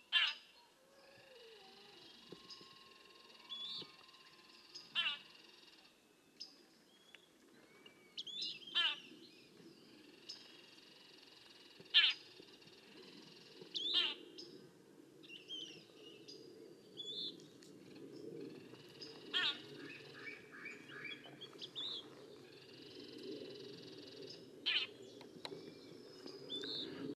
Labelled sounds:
Black-vented Oriole (Icterus wagleri)
- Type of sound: call